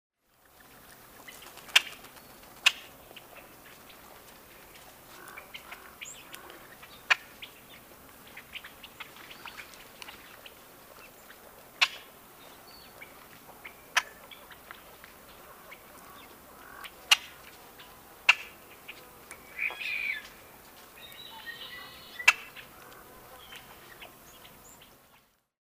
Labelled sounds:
Great-tailed Grackle (Quiscalus mexicanus)
- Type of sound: call
- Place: Patagonia Lake SP, Santa Cruz County, Arizona, United States
- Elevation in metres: 1200
- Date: 2016-12-27 13:56